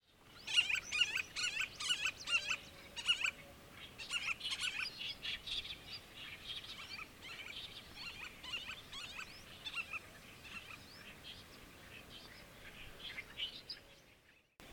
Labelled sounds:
White-tailed Lapwing (Vanellus leucurus)
- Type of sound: alarm call
- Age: adult
- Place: Al Wathba Wetland Reserve, United Arab Emirates
- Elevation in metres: 20
- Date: 2022-06-19 19:00
- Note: Agitated pair on lake edge, mobbing observers. Presumably with young nearby but none located in short search